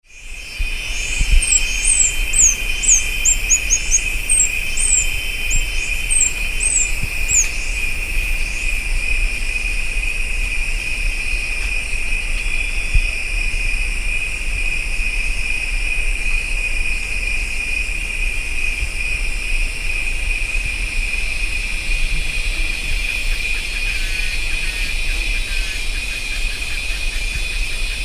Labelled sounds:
Reddish Hermit (Phaethornis ruber)
- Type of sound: lekking
- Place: Tipishca Lodge, Madre de Dios, Peru
- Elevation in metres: 150
- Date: 2009-09-27 08:40
- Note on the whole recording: Some bouts deleted due to mic/line problems. Intervals all natural lengths